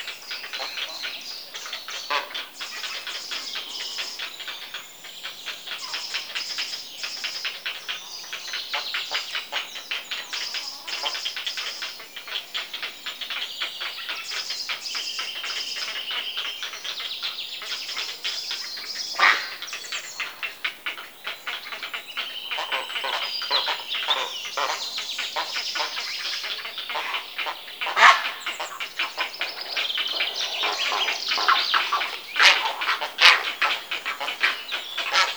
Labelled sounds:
Grey Heron (Ardea cinerea)